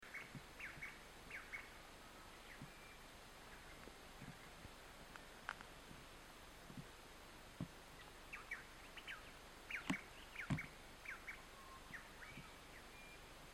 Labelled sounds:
White-eared Honeyeater (Nesoptilotis leucotis)
- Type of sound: call
- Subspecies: leucotis
- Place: Bunyip State Park, Victoria, Australia
- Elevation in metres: 140
- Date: 2016-11-27 10:30
- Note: A bird calling in the distance